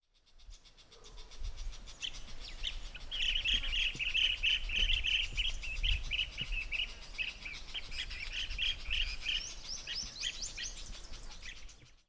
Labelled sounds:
Blue-tailed Bee-eater (Merops philippinus)
- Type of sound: call
- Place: Yala, Sri Lanka
- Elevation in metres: 10
- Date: 2018-12-16 10:00
- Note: Burst of calling from perched birds near track